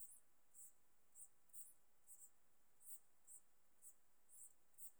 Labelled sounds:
Schmidt's Marbled Bush-cricket (Eupholidoptera schmidti)
- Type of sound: calling song
- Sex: male
- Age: adult
- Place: Vlorë, Dukat (village), Albania
- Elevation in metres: 370
- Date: 2023-07-28 01:41